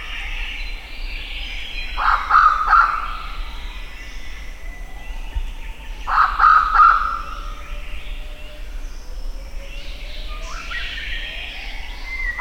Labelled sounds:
Grey Peacock-Pheasant (Polyplectron bicalcaratum)
- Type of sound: call